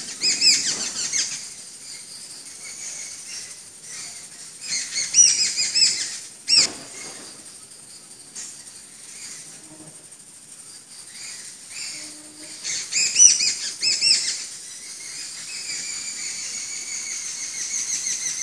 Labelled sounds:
Jungle Babbler (Argya striata)
- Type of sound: call